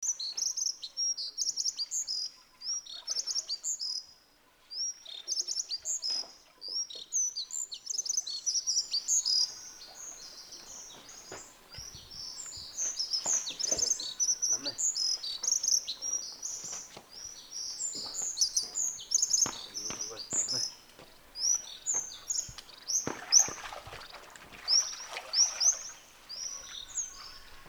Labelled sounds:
Plumbeous Water Redstart (Phoenicurus fuliginosus)
- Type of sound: song
- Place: Huang Sha, (near He Cun, Wuyuan) Jiangxi, China
- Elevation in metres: 190
- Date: 2010-10-03 07:00
- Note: The bird singing was in female plumage, and involved in a chase with another female-plumged bird. Singing from roof of house in village